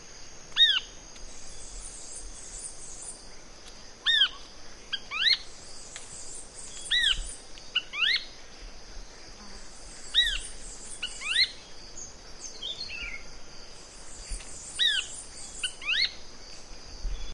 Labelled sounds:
Plain-crowned Spinetail (Synallaxis gujanensis)
- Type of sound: song